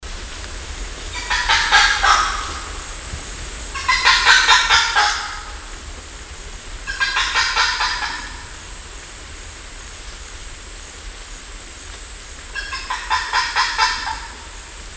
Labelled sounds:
Red-throated Caracara (Ibycter americanus)
- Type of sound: call
- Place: Fredberg proper approach trail, Sipaliwini, Suriname
- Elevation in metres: 130
- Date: 2019-07-29 13:20